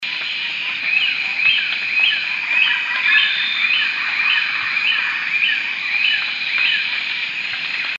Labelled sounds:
Greyish Mourner (Rhytipterna simplex)
- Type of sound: call
- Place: Rio Chandless, Parque Estadual Chandless, Manoel Urbano, Acre, Brazil
- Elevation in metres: 180
- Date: 2008-02-25 7:31
- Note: DCB 611-19c